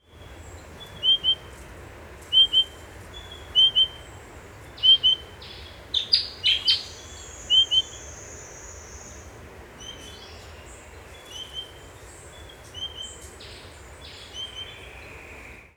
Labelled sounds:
Spotted Pardalote (Pardalotus punctatus)
- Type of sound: call
- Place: Royal National Park (near Lilyvale), New South Wales, Australia
- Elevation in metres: 240
- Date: 2019-08-05 07:30